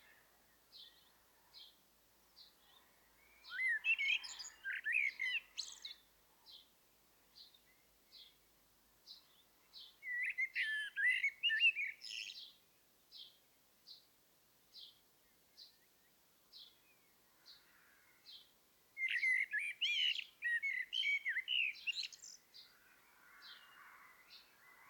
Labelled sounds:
Common Blackbird (Turdus merula)
- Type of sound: song